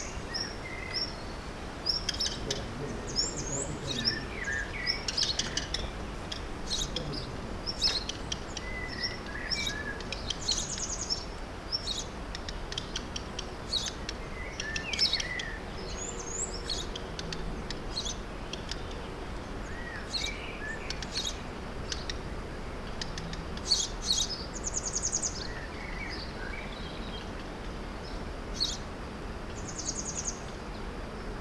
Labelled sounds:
Black Redstart (Phoenicurus ochruros)